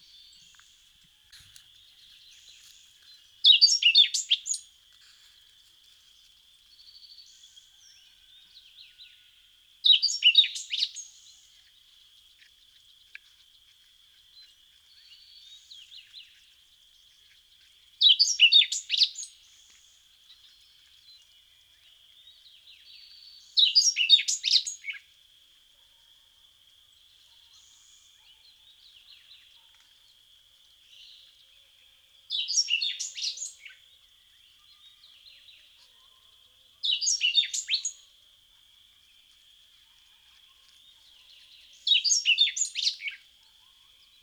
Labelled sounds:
Orange-billed Nightingale-Thrush (Catharus aurantiirostris)
- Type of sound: song